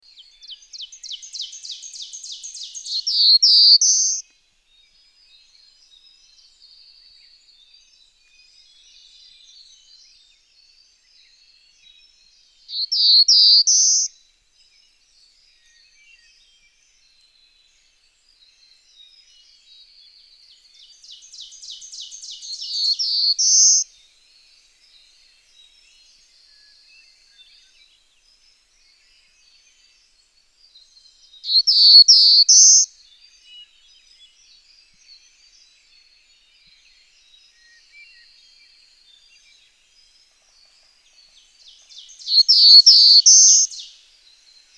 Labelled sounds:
Black-throated Blue Warbler (Setophaga caerulescens)
- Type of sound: song
- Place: Moose Brook, Coos Co., New Hampshire, United States
- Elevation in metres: 630
- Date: 2011-05-26 06:10